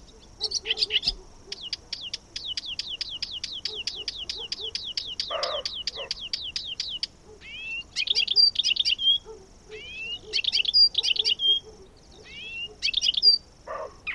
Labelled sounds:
Blyth's Reed Warbler (Acrocephalus dumetorum)
- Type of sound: song